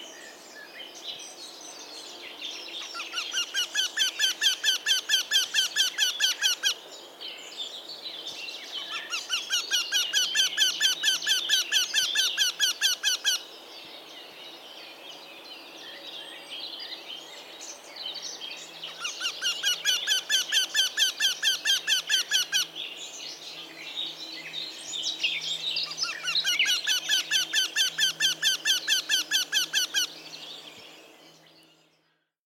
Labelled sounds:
Eurasian Wryneck (Jynx torquilla)
- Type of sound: song